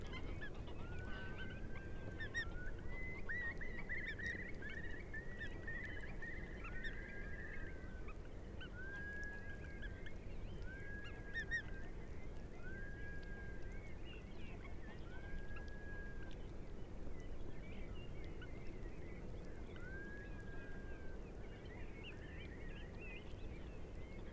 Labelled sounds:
Eurasian Curlew (Numenius arquata)
- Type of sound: call, song
- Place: Dervaig, Argyll and Bute, Scotland, United Kingdom
- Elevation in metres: 0
- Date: 2015-04-12 05:44